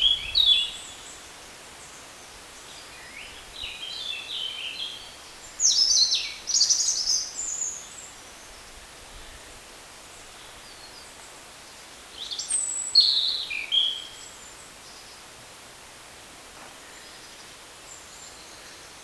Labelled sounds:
European Robin (Erithacus rubecula)
- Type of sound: song